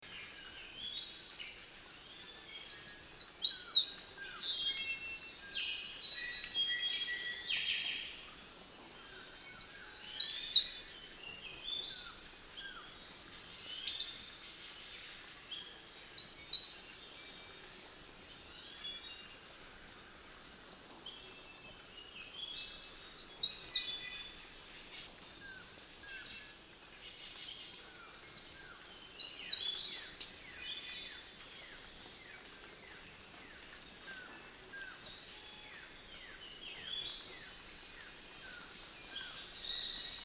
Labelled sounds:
Tawny-throated Leaftosser (Sclerurus mexicanus)
- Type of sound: song
- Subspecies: mexicanus
- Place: Oaxaca-Tuxtepec Highway, above Valle Nacional, Oaxaca, Mexico
- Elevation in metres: 1250
- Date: 2015-03-24 07:30
- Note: song from a bird perched about a meter off the ground in dense, tall cloudforest on a steep slope, given in response to playback